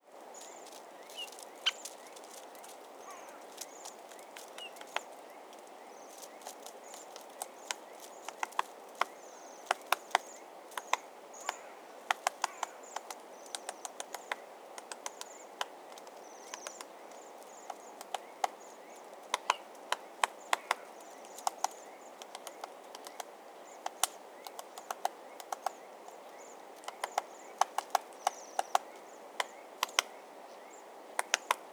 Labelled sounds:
White-backed Woodpecker (Dendrocopos leucotos)
- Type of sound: call
- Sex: male
- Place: Umeå stad, Västerbottens län, Sweden
- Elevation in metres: 10
- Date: 2017-11-26 12:30
- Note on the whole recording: Food searching in a Goat Willow. Exact location not given